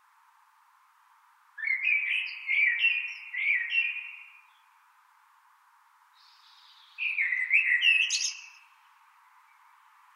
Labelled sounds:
Common Blackbird (Turdus merula)
- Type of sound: song